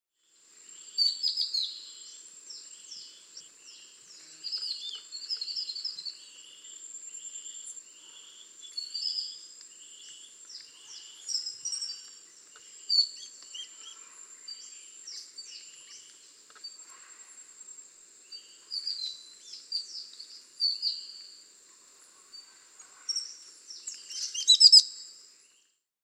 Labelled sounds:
Red-billed Pied Tanager (Lamprospiza melanoleuca)
- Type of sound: call
- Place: Mozeskreek area, W Suriname, Suriname
- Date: 2014-03-12 12:00